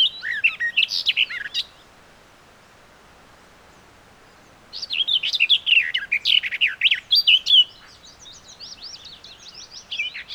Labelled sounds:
Garden Warbler (Sylvia borin)